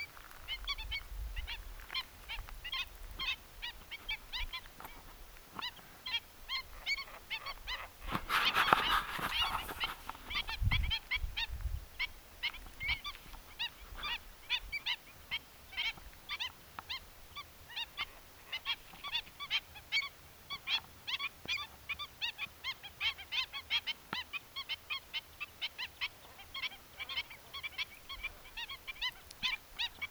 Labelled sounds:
Black-winged Stilt (Himantopus himantopus)
- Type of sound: call